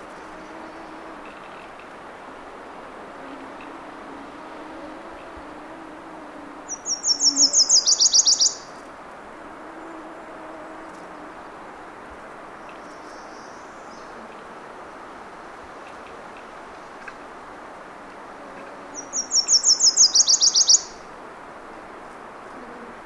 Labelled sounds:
Nashville Warbler (Leiothlypis ruficapilla)
- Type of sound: song